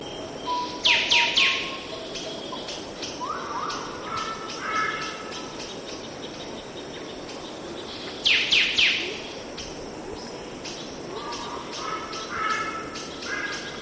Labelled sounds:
Sooty Thicket Fantail (Rhipidura threnothorax)
- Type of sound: song
- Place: Tangguh, West Papua, Indonesia
- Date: 2002-03-24 07:25